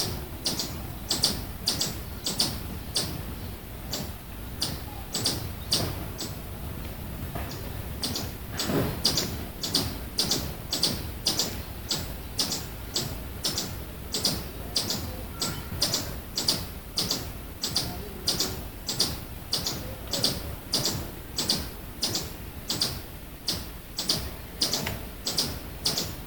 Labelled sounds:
Mexican Violetear (Colibri thalassinus)
- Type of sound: song